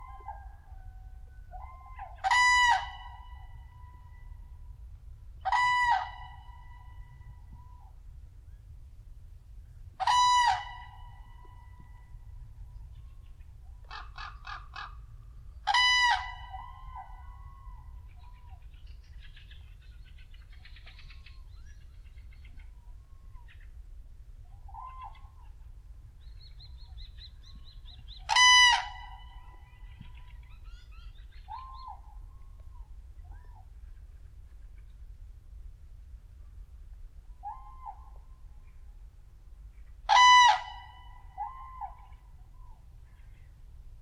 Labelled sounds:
Common Crane (Grus grus)
- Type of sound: call
- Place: Oder-Spree (near Storkow (Mark)), Brandenburg, Germany
- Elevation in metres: 40
- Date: 2020-01-01 08:32